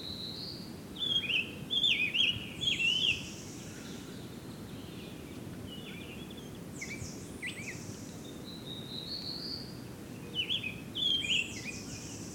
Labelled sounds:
Plumbeous-backed Thrush (Turdus reevei)
- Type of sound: song